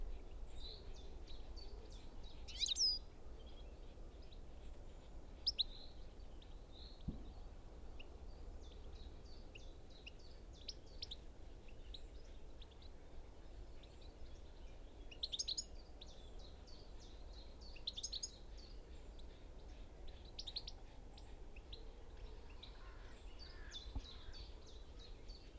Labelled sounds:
European Goldfinch (Carduelis carduelis)
- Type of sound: call, song
- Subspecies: carduelis
- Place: Ryedale District, (near West Lutton), North Yorkshire, England, United Kingdom
- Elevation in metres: 100
- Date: 2021-04-29 08:22